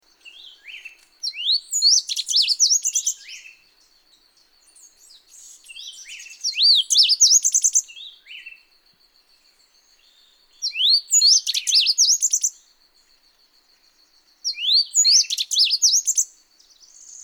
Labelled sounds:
Tricolored Brushfinch (Atlapetes tricolor)
- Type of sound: song
- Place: Bosque Shollet, Villa Rica-Oxapampa Road, Pasco, Peru
- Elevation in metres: 2100
- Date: 2011-09-28 10:00
- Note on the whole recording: response to playback